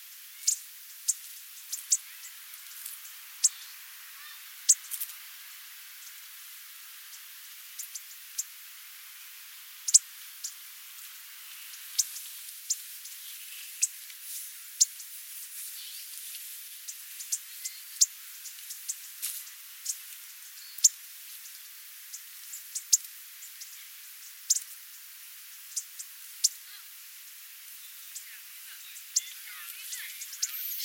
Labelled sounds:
American Bushtit (Psaltriparus minimus)
- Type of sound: call